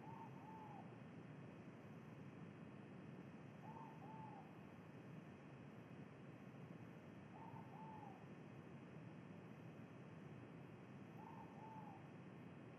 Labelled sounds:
Ivory-breasted Pitta (Pitta maxima)
- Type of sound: song